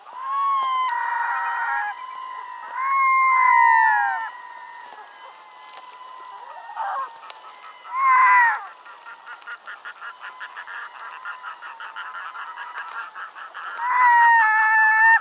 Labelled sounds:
Red-throated Loon (Gavia stellata)
- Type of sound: alarm call, call, flight call, song
- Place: Eastern Region, Iceland
- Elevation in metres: 10
- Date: 2018-08-03 07:00